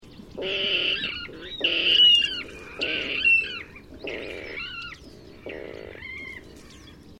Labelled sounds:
Water Rail (Rallus aquaticus)
- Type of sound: call
- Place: Embassament d'Utxesa-Secà-canyissar, Spain
- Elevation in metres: 150
- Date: 2013-03-27 08:34
- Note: in a dense reedbed